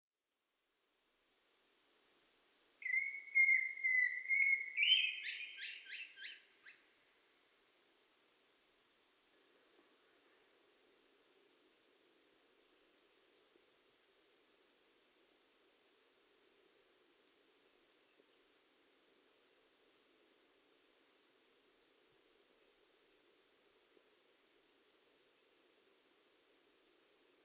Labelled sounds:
Eurasian Pygmy Owl (Glaucidium passerinum)
- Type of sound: autumn call, call, scale song
- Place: Stensjön Nature Reserve, Bjuråker, Hälsingland, Sweden
- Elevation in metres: 340
- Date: 2020-10-30 06:45
- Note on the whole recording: Old-growth boreal forest next to a mire. Owl calling from two different places approximately 200 metres apart. Cuts of about 2 seconds made where recordist moves were heard Recorded: • autumn call or scale song, chuuk-chuuk-chüük-cheek-chiihk..., e.g. at 0:02.7 and 0:39.3 Other distinguishable species: • Eurasian Bullfinch, Pyrrhula pyrrhula, call, phü, at 0:17.7 (very vaguely) Recording equipment: • Dodotronic Hi-sound Stereo AOL Parabolic Microphone • Olympus LS-P4 recorder